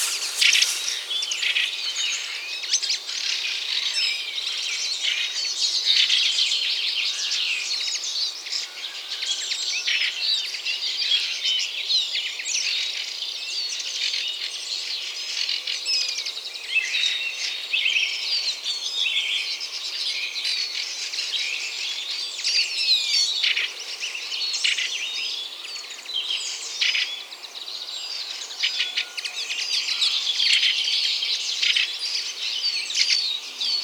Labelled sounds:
Fieldfare (Turdus pilaris)
- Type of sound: call, song
- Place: Włodawa (near Żłobek), włodawski, lubelskie, Poland
- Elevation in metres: 160
- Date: 2019-03-21 09:00